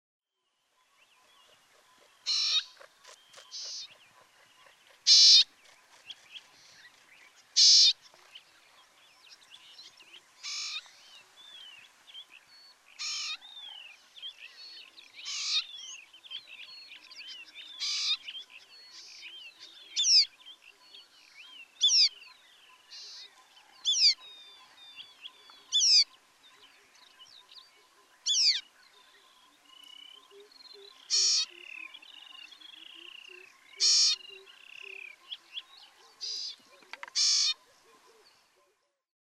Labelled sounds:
Dambo Cisticola (Cisticola dambo)
- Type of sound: call
- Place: Kalwelwa area, Mwinilunga, North-Western province, Zambia
- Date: 2019-09-21 06:00
- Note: call or song